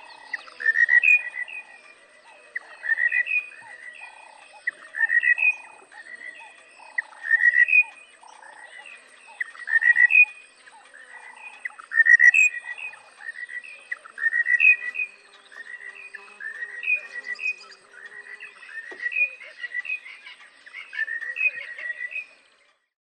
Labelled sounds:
Monotonous Lark (Mirafra passerina)
- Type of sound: song